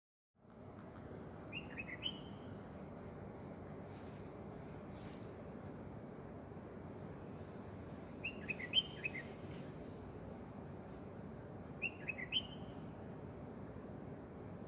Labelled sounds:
Red-whiskered Bulbul (Pycnonotus jocosus)
- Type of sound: song
- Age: adult
- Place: Macau Ferry Terminal (near Hong Kong), Central And Western District, Hong Kong Island, China
- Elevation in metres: 80
- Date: 2020-04-08 07:00
- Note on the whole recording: 0:55 should be end of this clip